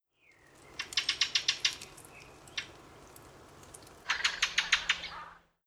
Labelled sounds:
Ring Ouzel (Turdus torquatus)
- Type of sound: call
- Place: Fårskäret, Nordmaling Municipality, Västerbottens län, Sweden
- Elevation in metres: 0
- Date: 2021-05-11 18:30